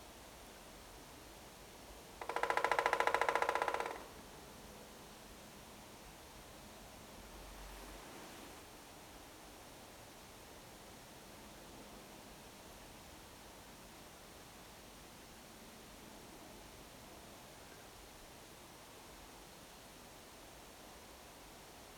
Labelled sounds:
Eurasian Three-toed Woodpecker (Picoides tridactylus)
- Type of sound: drumming